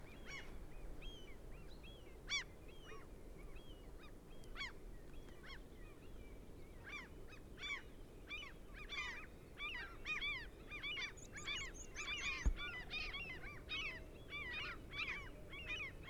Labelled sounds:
Common Gull (Larus canus)
- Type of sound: flight call
- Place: Dervaig, Argyll and Bute, Scotland, United Kingdom
- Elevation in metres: 0
- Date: 2015-04-16 06:23
- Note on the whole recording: Mew gull flight calls ... not filtered ... parabolic